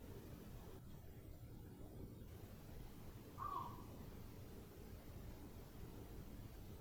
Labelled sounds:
Eurasian Bittern (Botaurus stellaris)
- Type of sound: nocturnal flight call
- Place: Region Hannover (near Uetze), Niedersachsen, Germany
- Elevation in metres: 60
- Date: 2020-10-14 02:00